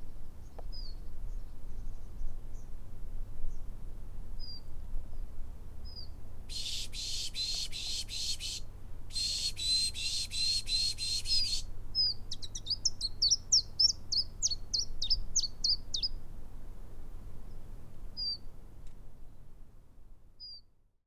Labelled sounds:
Mountain Chiffchaff (Phylloscopus sindianus)